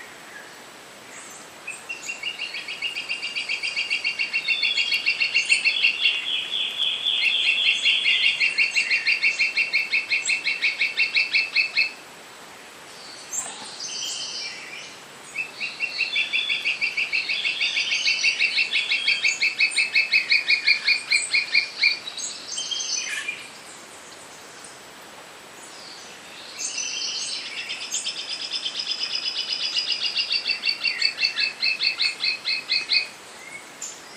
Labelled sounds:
Planalto Woodcreeper (Dendrocolaptes platyrostris)
- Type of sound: song